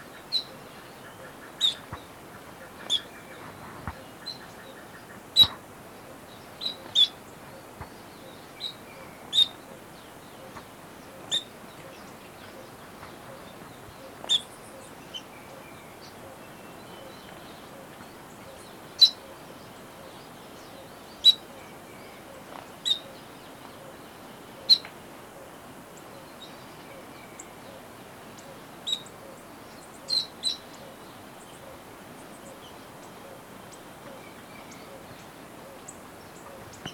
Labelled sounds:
Orange-banded Flycatcher (Nephelomyias lintoni)
- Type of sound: call